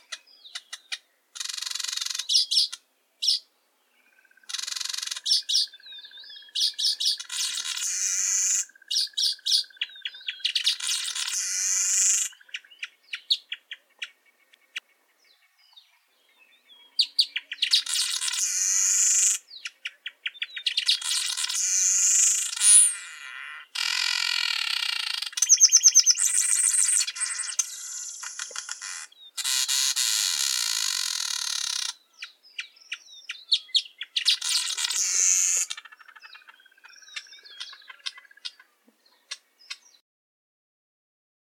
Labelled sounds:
Southern Masked Weaver (Ploceus velatus)
- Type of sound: song
- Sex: male
- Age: adult
- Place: City of Matlosana, Southern DC, North West, South Africa
- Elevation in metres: 1500
- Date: 2020-10-03 07:00
- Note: Nest building in thorn trees alongside steep koppie